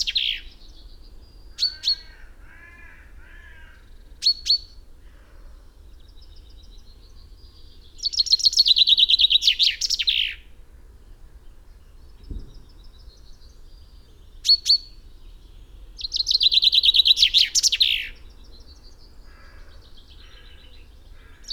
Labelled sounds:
Common Chaffinch (Fringilla coelebs)
- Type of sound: song